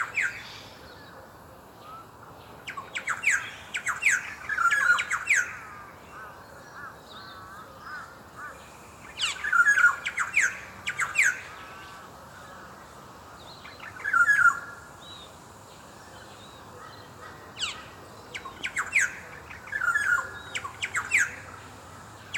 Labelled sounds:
Australasian Figbird (Sphecotheres vieilloti)
- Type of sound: song